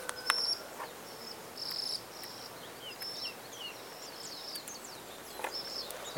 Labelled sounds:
Ryukyu Minivet (Pericrocotus tegimae)
- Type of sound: call
- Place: Yuwandake, Kagoshima, Japan
- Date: 2018-05-17 14:05